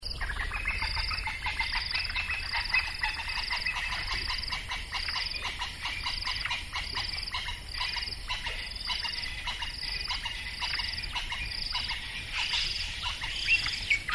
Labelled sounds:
Natal Spurfowl (Pternistis natalensis)
- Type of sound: alarm call
- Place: Blue Canyon Conservancy, South Africa
- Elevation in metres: 523
- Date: 2010-03-10 05:30